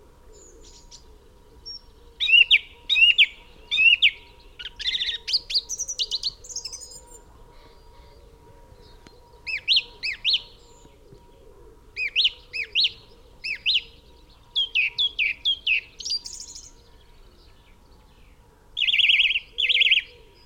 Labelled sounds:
Song Thrush (Turdus philomelos)
- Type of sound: song